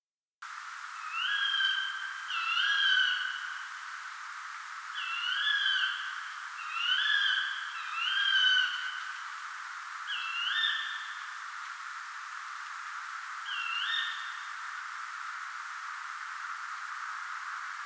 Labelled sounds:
Tawny Owl (Strix aluco)
- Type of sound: call